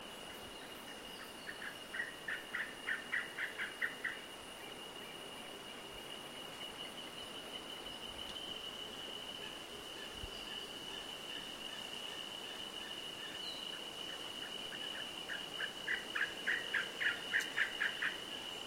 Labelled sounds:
Yellow-whiskered Greenbul (Eurillas latirostris)
- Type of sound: song
- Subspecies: congener
- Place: Parc National d'Azagny, Ivory Coast
- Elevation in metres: 10
- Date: 2016-07-05 10:30
- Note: Same bird as XC325877